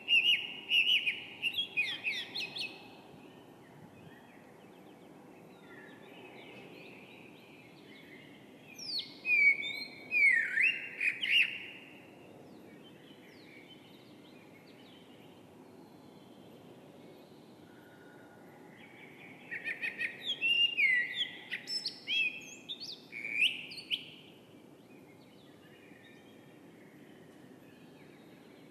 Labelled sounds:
Chinese Blackbird (Turdus mandarinus)